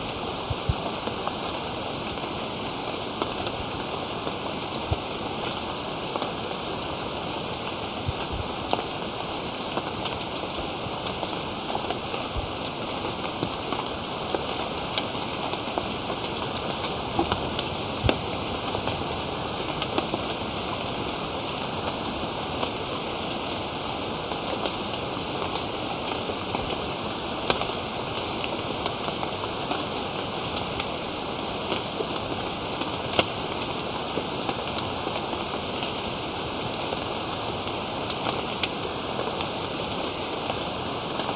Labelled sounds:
Andean Laniisoma (Laniisoma buckleyi)
- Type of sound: song